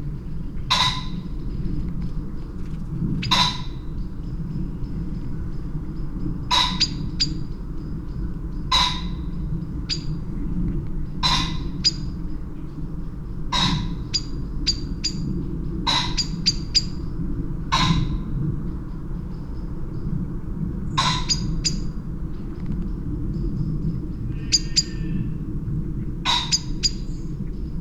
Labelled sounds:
Common Pheasant (Phasianus colchicus)